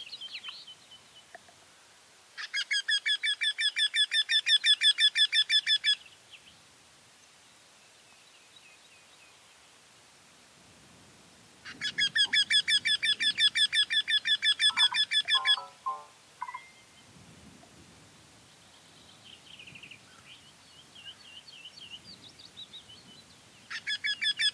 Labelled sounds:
Eurasian Wryneck (Jynx torquilla)
- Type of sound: song